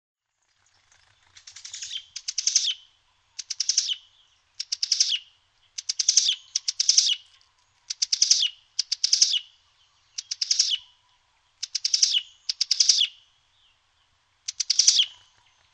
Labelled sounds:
Red-tailed Vanga (Calicalicus madagascariensis)
- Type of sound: call
- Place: Andasibe-Mantadia National Park, Toamasina, Madagascar
- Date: 2012-10-26 11:00
- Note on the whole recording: Call of a female